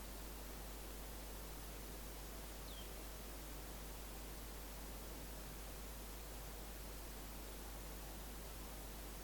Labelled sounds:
Snow Bunting (Plectrophenax nivalis)
- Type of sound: nocturnal flight call
- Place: Põlde (near Kaasiku), Saue Parish, Harju maakond, Estonia
- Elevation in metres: 40
- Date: 2021-04-08 03:00